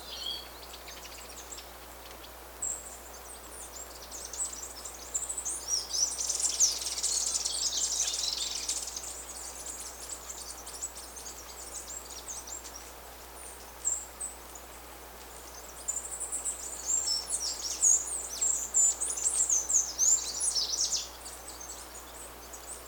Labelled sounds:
Citrine Warbler (Myiothlypis luteoviridis)
- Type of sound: song